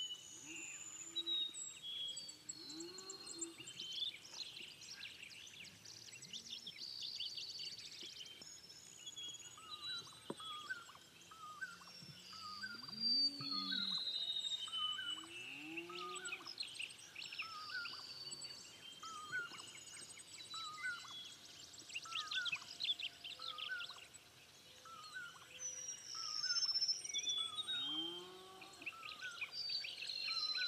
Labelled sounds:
Common Poorwill (Phalaenoptilus nuttallii)
- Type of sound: song